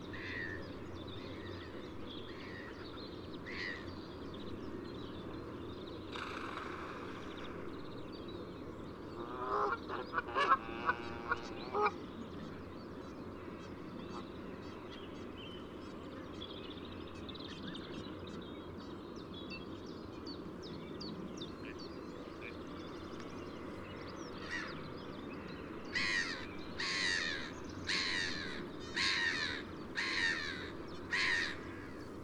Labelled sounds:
Canada Goose (Branta canadensis)